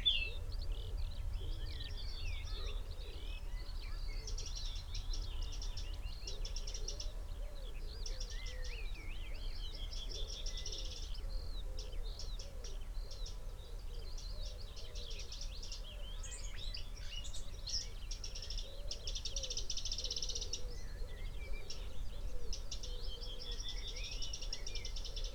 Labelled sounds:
Eurasian Blackcap (Sylvia atricapilla)
- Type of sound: song